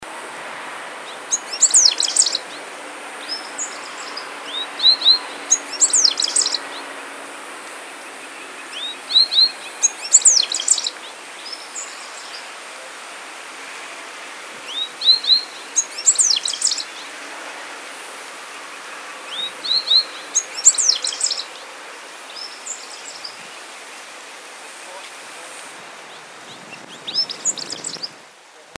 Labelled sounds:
Plumbeous Euphonia (Euphonia plumbea)
- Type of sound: call, song
- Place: Cordillera Escalera 2, San Martin, Peru
- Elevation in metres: 550
- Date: 2013-07-05 10:30
- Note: Response to playback from a pair (same as in XC144712 ), with the male on-mic (female singing off-mic). The bird was perched about 3m up in shrub woodland on knife ridge